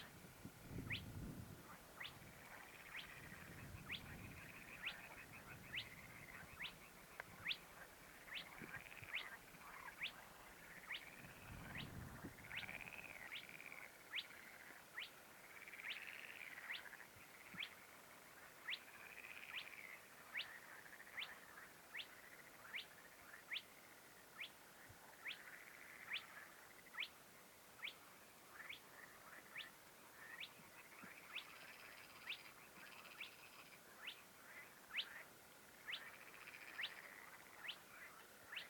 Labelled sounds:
Spotted Crake (Porzana porzana)
- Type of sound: song